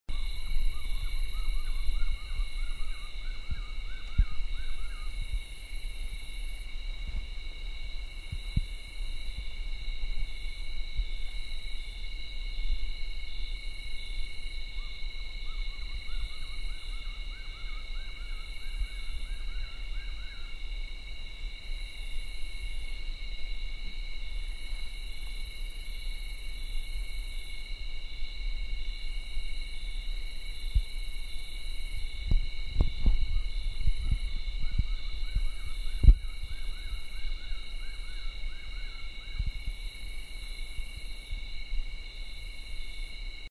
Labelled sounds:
Lyre-tailed Nightjar (Uropsalis lyra)
- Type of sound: song
- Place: Monte Jilgada/El Progreso, S. Cord. del Condor, Cajamarca, Peru
- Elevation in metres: 1800
- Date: 1999-11-17 19:00